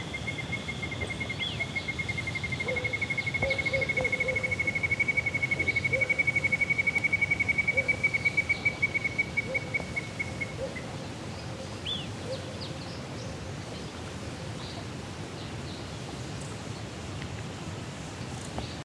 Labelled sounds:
Tyrannine Woodcreeper (Dendrocincla tyrannina)